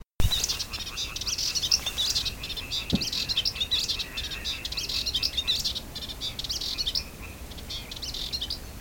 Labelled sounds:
Melodious Warbler (Hippolais polyglotta)
- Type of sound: song
- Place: Dosolo, Provincia di Mantova, Lombardia, Italy
- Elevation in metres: 20
- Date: 2019-05-21 08:00